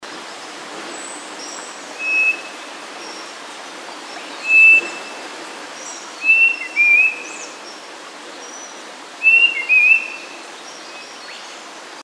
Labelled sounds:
Rusty-breasted Cuckoo (Cacomantis sepulcralis)
- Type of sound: song
- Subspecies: virescens
- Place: Sulawesi, Lore Lindu, Danau Tambing, Indonesia
- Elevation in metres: 1700
- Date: 2014-09-30 08:02